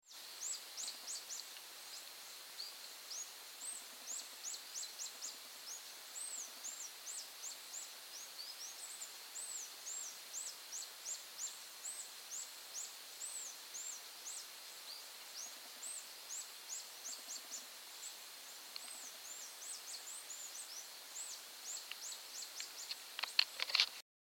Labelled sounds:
Reddish Hermit (Phaethornis ruber)
- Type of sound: song
- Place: Belo Oriente, Minas Gerais, Brazil
- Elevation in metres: 260
- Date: 2014-04-02 11:00
- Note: Males in lek